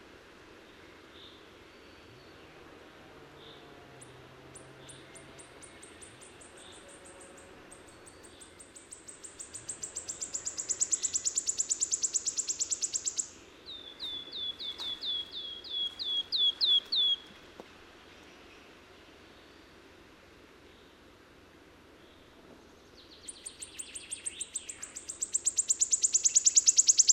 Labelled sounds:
Wood Warbler (Phylloscopus sibilatrix)